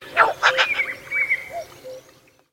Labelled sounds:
Common Cuckoo (Cuculus canorus)
- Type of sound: call
- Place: Białowieża, Podlaskie Voivodeship, Poland
- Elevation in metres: 150
- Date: 2011-05-25 07:00